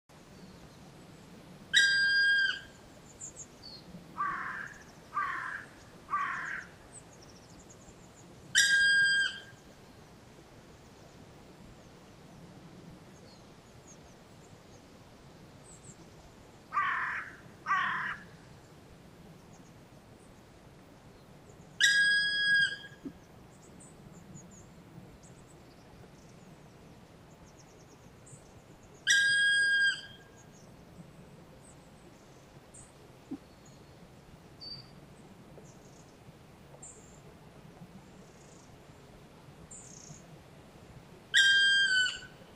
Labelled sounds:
Black Woodpecker (Dryocopus martius)
- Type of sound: call
- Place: Oder-Spree (near Storkow (Mark)), Brandenburg, Germany
- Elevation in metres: 40
- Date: 2017-10-30 07:02